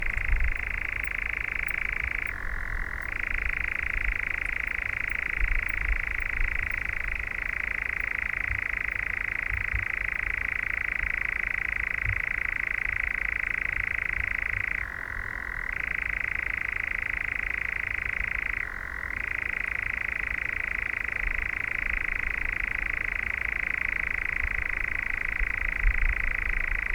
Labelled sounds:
European Nightjar (Caprimulgus europaeus)
- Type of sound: song
- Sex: male
- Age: adult
- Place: Great Britain (near Blaxhall), Suffolk, England, United Kingdom
- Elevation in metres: 10
- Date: 2020-05-31 21:48
- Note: Recorded at 192K in WAV; converted down to 48K MP3 for uploading